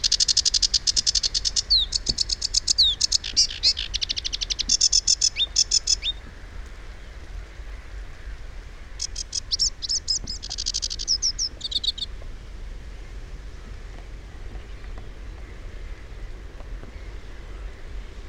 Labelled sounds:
Sedge Warbler (Acrocephalus schoenobaenus)
- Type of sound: song